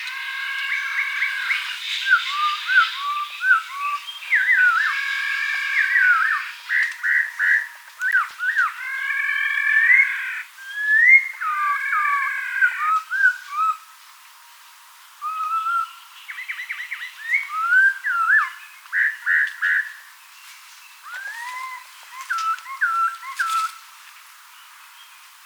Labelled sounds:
Chestnut-backed Laughingthrush (Pterorhinus nuchalis)
- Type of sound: call, duet, song
- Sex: female, male
- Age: adult
- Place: Tinsukia (near Digboi), Upper Assam Division, Assam, India
- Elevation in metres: 190
- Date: 2024-02-10 08:00
- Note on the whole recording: two birds, one of which giving harsh drawn-out calls, the other one singing away